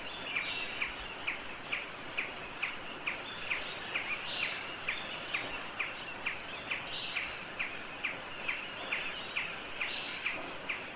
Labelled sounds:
Rufous-vented Tapaculo (Scytalopus femoralis)
- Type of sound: song